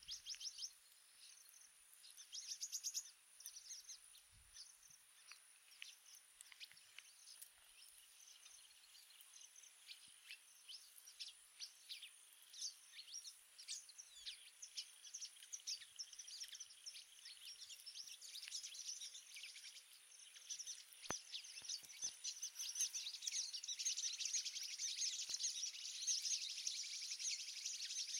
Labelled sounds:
Orange-cheeked Waxbill (Estrilda melpoda)